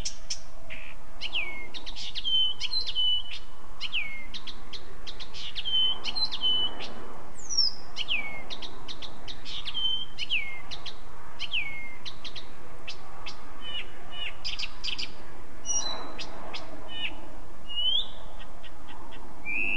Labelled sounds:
Blyth's Reed Warbler (Acrocephalus dumetorum)
- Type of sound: song